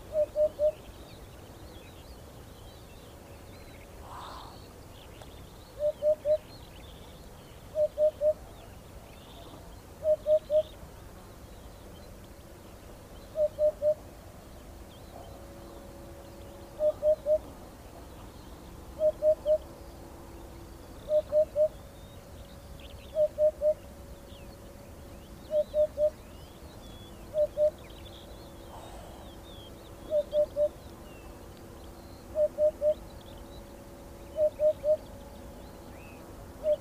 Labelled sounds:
Eurasian Hoopoe (Upupa epops)
- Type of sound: song